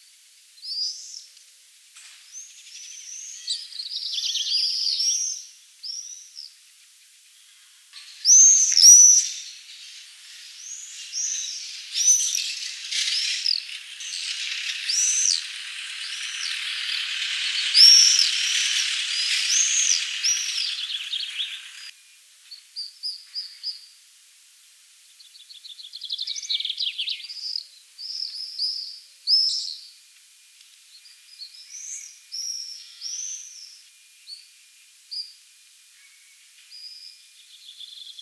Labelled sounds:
Common Swift (Apus apus)
- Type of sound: flight call